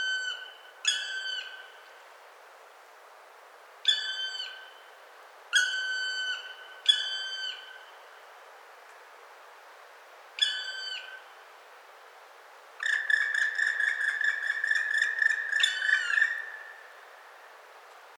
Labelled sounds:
Black Woodpecker (Dryocopus martius)
- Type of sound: call